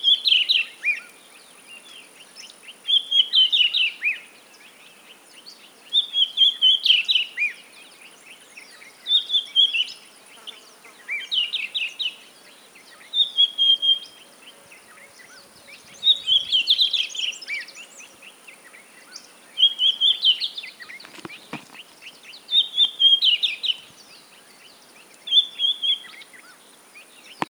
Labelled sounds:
White-browed Scrub Robin (Cercotrichas leucophrys)
- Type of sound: song